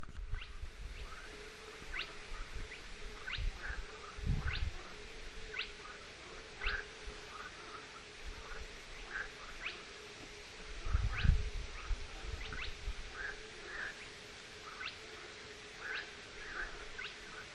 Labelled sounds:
Spotted Crake (Porzana porzana)
- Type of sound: song
- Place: Gmina Odolanów (near Raczyce), Ostrów Wielkopolski County, Greater Poland Voivodeship, Poland
- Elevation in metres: 120
- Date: 2013-05-22 23:28